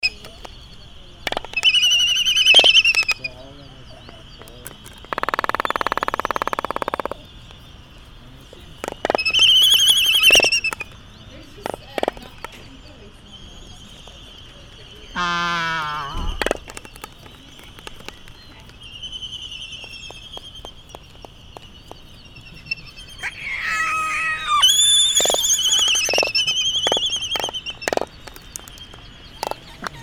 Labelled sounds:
Laysan Albatross (Phoebastria immutabilis)
- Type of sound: call, song
- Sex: female, male
- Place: Sand Island Midway Atoll, United States
- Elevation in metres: 10
- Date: 2012-03-16 18:35
- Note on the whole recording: Laysan albatross group dance ... open mics ... some windblast